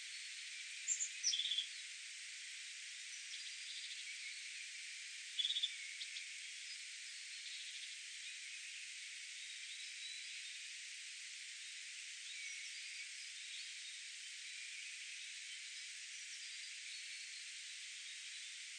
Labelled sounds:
European Crested Tit (Lophophanes cristatus)
- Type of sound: call